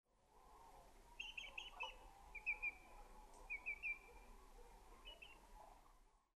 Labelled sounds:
Common Greenshank (Tringa nebularia)
- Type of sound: call
- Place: Akcja Siemianowka Bird Ringing Station (near Siemianowka), Podlaskie Voivodeship, Poland
- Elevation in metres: 150
- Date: 2020-10-06 18:30